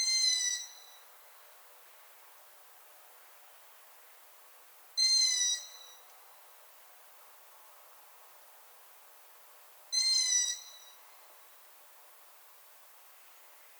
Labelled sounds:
Long-eared Owl (Asio otus)
- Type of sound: begging call